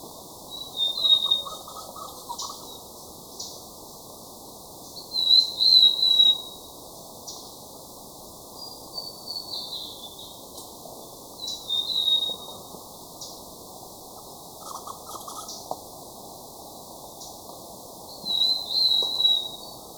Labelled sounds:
Swynnerton's Robin (Swynnertonia swynnertoni)
- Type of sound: song